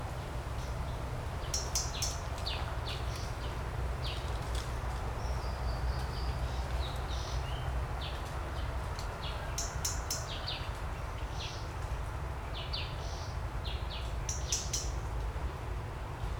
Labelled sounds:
Hainan Blue Flycatcher (Cyornis hainanus)
- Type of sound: call
- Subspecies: hainanus
- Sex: male
- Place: Wat Preah Dak area, Siem Reap, Cambodia
- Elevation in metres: 30
- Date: 2012-01-06 10:52